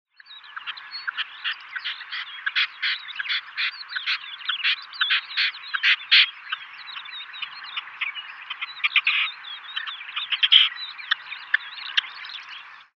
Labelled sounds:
Red-legged Partridge (Alectoris rufa)
- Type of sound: song
- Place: Limouse / RN Coussouls de Crau, France
- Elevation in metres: 20
- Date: 2011-05-14